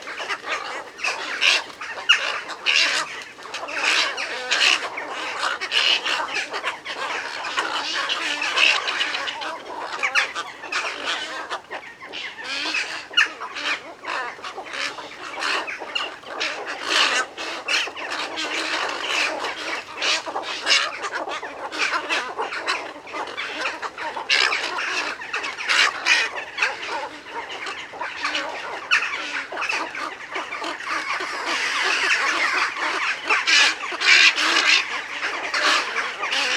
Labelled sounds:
Western Cattle Egret (Bubulcus ibis)